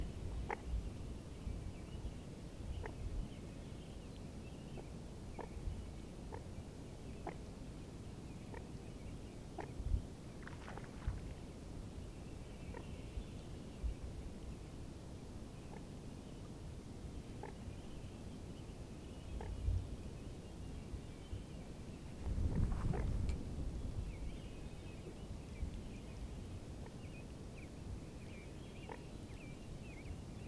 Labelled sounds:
Barrow's Goldeneye (Bucephala islandica)
- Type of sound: call
- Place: Bowman Lake GNP, Flathead County, Montana, United States
- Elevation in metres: 1200
- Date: 2016-06-17 20:18